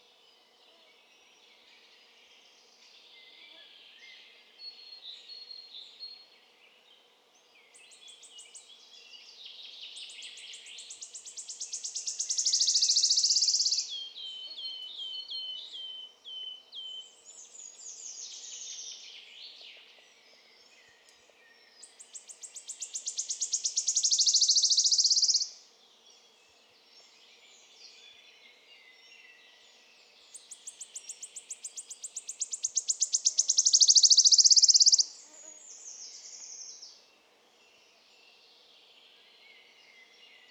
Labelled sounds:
Wood Warbler (Phylloscopus sibilatrix)
- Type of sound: song